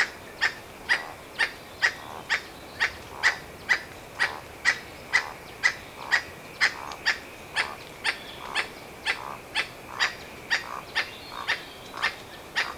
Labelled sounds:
White-throated Toucanet (Aulacorhynchus albivitta)